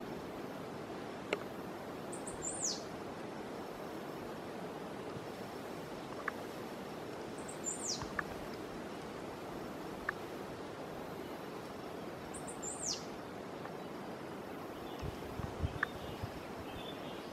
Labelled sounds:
Yellow-throated Tanager (Iridosornis analis)
- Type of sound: song
- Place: Patoyaco San Francisco, Putumayo, Colombia
- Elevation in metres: 1900
- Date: 2015-09-29 11:00